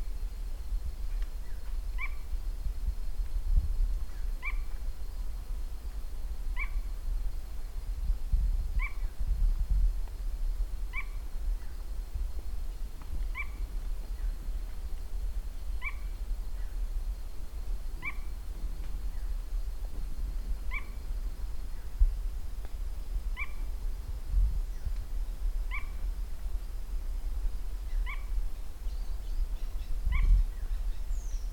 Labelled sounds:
Rufous-vented Tapaculo (Scytalopus femoralis)
- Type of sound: call